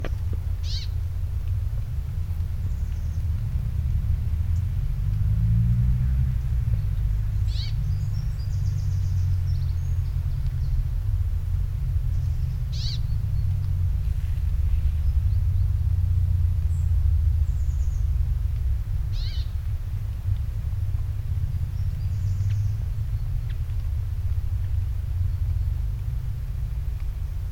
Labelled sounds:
Brambling (Fringilla montifringilla)
- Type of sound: call
- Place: Arrondissement de Sens (near Les Clérimois), Yonne, Bourgogne-Franche-Comté, France
- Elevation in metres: 220
- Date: 2022-11-10 10:00